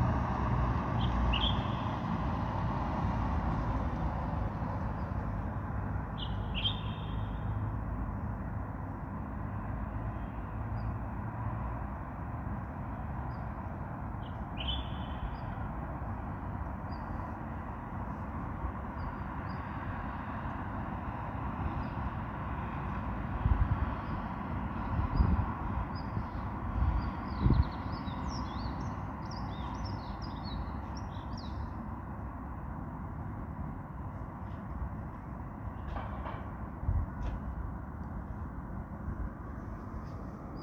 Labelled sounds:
Common Bulbul (Pycnonotus barbatus)
- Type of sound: song